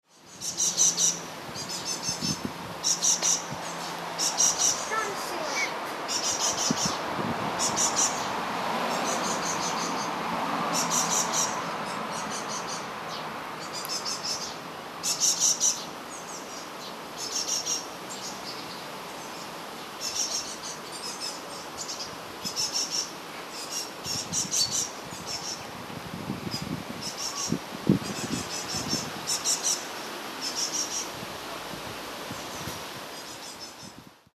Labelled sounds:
Great Tit (Parus major)
- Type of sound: begging call
- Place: Vartiovuori, Turku, Finland
- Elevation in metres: 30
- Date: 2015-06-30 16:24